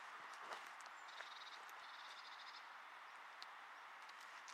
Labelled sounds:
Great Tit (Parus major)
- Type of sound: call
- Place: Hamburg, Hamburg, Germany
- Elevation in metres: 20
- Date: 2016-09-17 18:15
- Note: Habitat is urban gardens at Planten un Blomen Park. Recording amplified and filtered for clarity, and spliced to remove interference